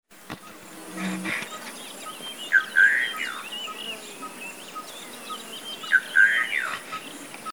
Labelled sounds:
Slate-colored Boubou (Laniarius funebris)
- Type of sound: call, typical call
- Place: Akagera fringes near Nyankora, Rwanda
- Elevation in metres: 1350
- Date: 2010-11-07 09:15